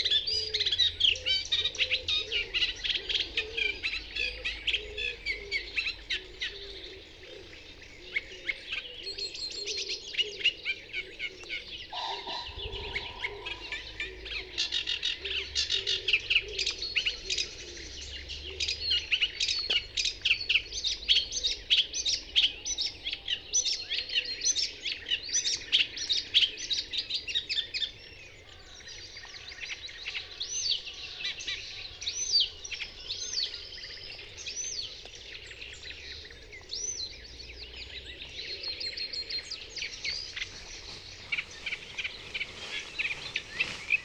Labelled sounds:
Eurasian Reed Warbler (Acrocephalus scirpaceus)
- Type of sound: song